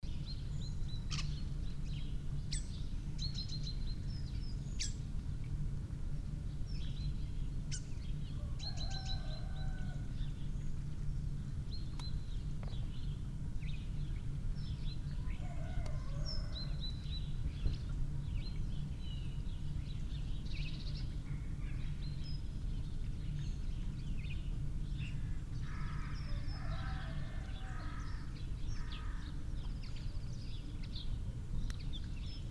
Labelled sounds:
Common Starling (Sturnus vulgaris)
- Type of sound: call, flight call
- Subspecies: vulgaris
- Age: adult
- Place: Ryedale District (near Helperthorpe), North Yorkshire, England, United Kingdom
- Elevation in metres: 80
- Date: 2021-01-03 08:04
- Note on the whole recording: Starling calls ... SASS pointing skywards to Zoom H5 ... taken from extended recording ... background noise